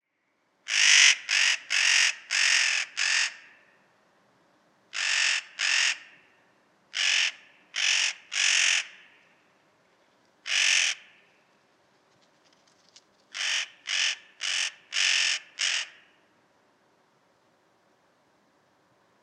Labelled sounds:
Spotted Nutcracker (Nucifraga caryocatactes)
- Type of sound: call
- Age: adult, juvenile
- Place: Kåddis, Umeå, Västerbottens län, Sweden
- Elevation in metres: 60
- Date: 2023-07-22 07:00